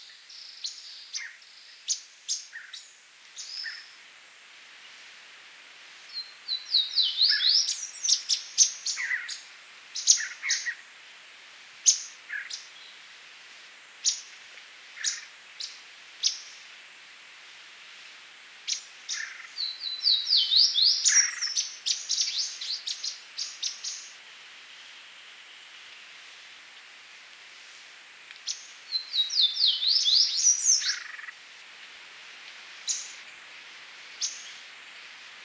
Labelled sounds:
Golden-crowned Warbler (Basileuterus culicivorus)
- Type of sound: call, song
- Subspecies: hypoleucus
- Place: Rio Sucuriú, Três Lagoas, Mato Grosso do Sul, Brazil
- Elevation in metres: 290
- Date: 1994-04-02 12:46
- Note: DCB 044-14b